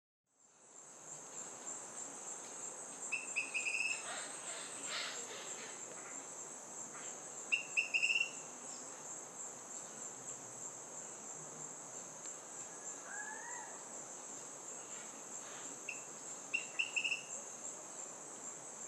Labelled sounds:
Pelzeln's Tody-Tyrant (Hemitriccus inornatus)
- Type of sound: song
- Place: Presidente Figueiredo, Amazonas, Brazil
- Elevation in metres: 150
- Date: 2014-07-19 15:00